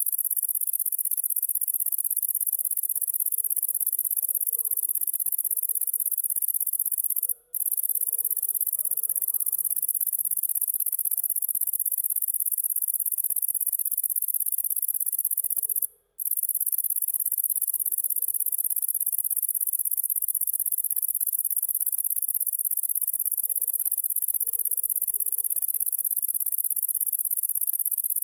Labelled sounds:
Great Green Bush-cricket (Tettigonia viridissima)
- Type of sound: calling song